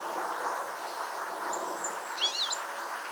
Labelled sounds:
Common Redpoll (Acanthis flammea)
- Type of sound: call, perching call
- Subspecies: flammea
- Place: Gambaiseuil, Yvelines, Île-de-France, France
- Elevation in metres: 150
- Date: 2017-12-06 11:00